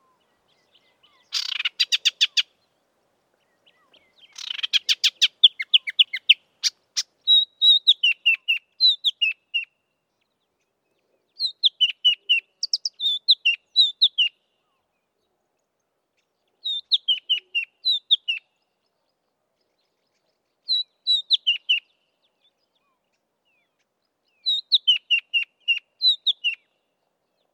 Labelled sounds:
Chestnut-vented Warbler (Curruca subcoerulea)
- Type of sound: song
- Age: adult
- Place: Aberdeen Plain (near Noagashoogte), Western District, Eastern Cape, South Africa
- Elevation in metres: 460
- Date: 2022-03-06 07:00
- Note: Bird seen foraging in Acacia woodland and singing beautifully early in the morning on a hot summer's day